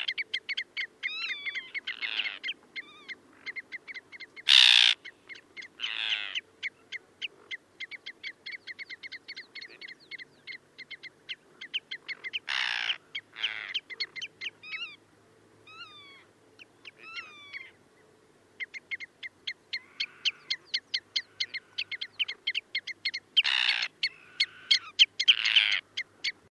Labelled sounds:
Arctic Tern (Sterna paradisaea)
- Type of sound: alarm call